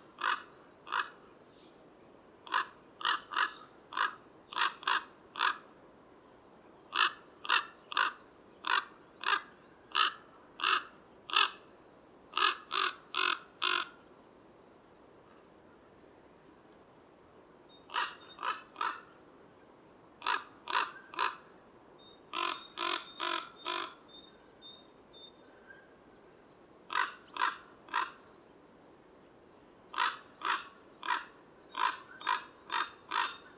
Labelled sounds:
Northern Raven (Corvus corax)